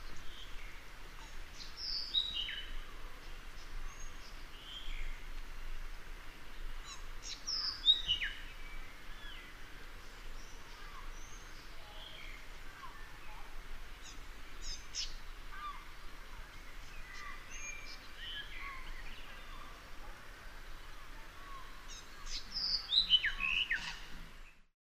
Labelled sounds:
Brown Thornbill (Acanthiza pusilla)
- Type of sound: song